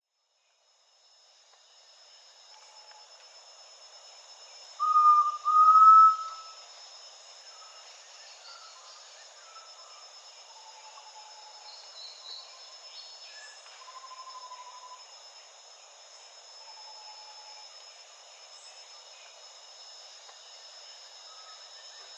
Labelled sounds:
Bornean Peacock-Pheasant (Polyplectron schleiermacheri)
- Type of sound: song
- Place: Telupid Forest, Sabah, Malaysia
- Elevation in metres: 700
- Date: 2023-07-03 09:30